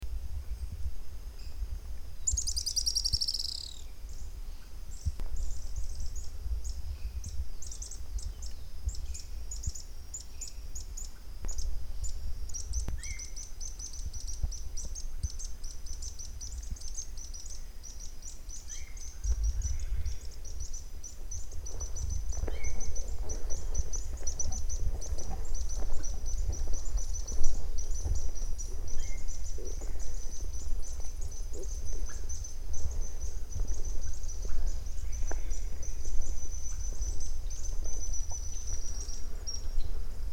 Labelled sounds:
Araucaria Tit-Spinetail (Leptasthenura setaria)
- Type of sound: drumming
- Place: Forestal Belga (Cruce Caballero), San Pedro, Misiones, Argentina
- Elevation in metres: 420
- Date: 2019-10-14 09:00